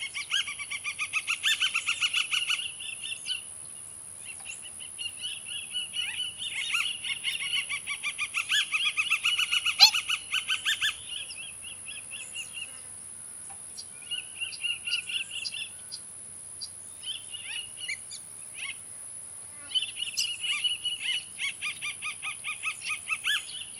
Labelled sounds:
Roadside Hawk (Rupornis magnirostris)